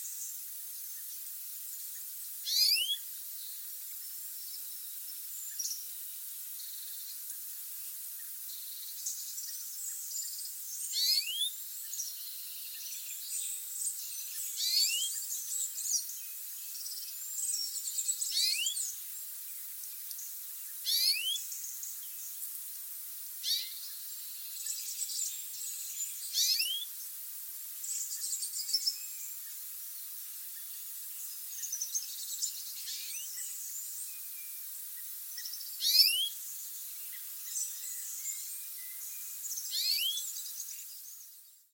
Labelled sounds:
European Greenfinch (Chloris chloris)
- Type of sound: call